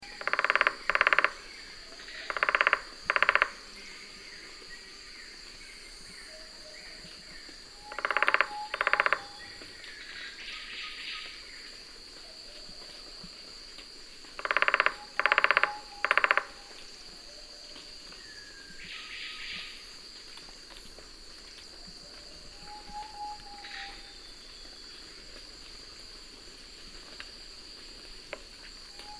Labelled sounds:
Rufous-breasted Piculet (Picumnus rufiventris)
- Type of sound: drumming
- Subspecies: rufiventris
- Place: Yasuní Research Station, Parque Nacional Yasuní, Orellana, Ecuador
- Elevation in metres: 250
- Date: 2011-01-12 08:00